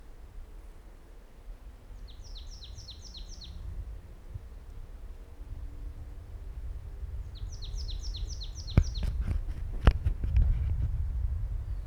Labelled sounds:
Marsh Tit (Poecile palustris)
- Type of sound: song
- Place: Gmina Osieczna (near Osieczna), leszczyński, Wielkopolskie, Poland
- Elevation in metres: 110
- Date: 2020-03-24 16:00